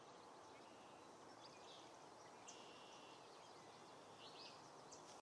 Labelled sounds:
Willow Flycatcher (Empidonax traillii)
- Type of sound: song
- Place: Nortel Marsh, Canada
- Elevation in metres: 70
- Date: 2016-06-08 07:00